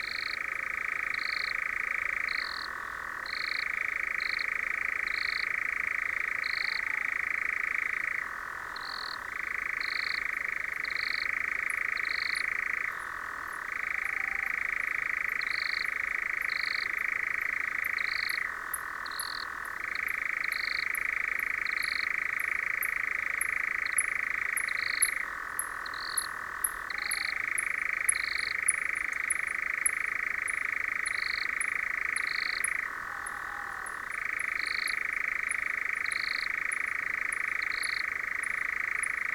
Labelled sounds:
European Nightjar (Caprimulgus europaeus)
- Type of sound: song